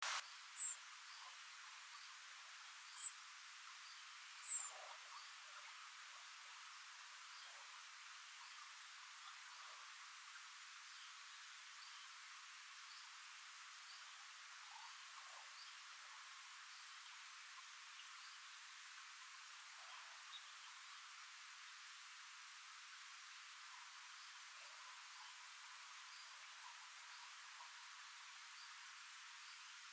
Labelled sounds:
European Robin (Erithacus rubecula)
- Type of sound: begging call
- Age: juvenile
- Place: Augsburg, Siebentischwald, east of past Behringer Hof, Germany
- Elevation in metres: 500
- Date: 2017-08-25 17:30